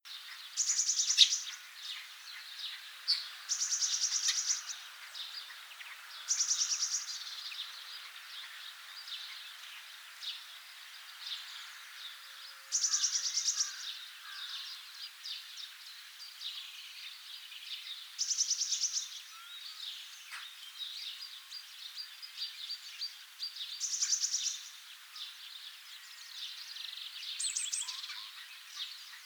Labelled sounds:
Eurasian Blue Tit (Cyanistes caeruleus)
- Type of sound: song
- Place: Gedser, Danmarksgade, Denmark
- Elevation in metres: 8
- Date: 2017-05-07 05:58
- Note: Background voices also includes tree and or house sparrow. Filtering option 'high pass' used in Audacity. In addition, a volume increase applied